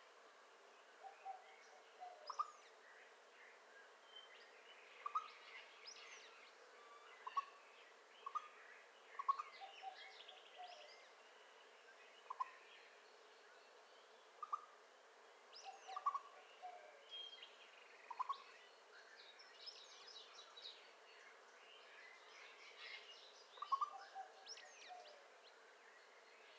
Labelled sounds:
Black-throated Magpie-Jay (Calocitta colliei)
- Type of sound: call